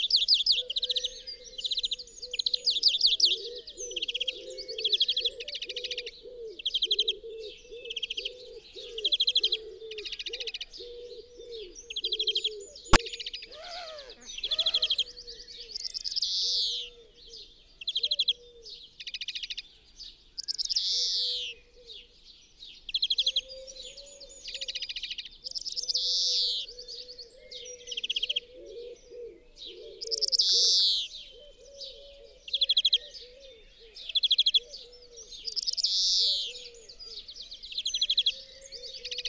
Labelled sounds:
European Greenfinch (Chloris chloris)